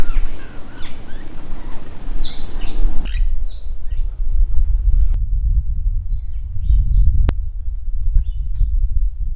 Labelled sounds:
Orange-billed Nightingale-Thrush (Catharus aurantiirostris)
- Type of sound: song
- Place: Monteverde, Provincia de Puntarenas, Costa Rica
- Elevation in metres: 1400
- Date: 2017-11-23 06:00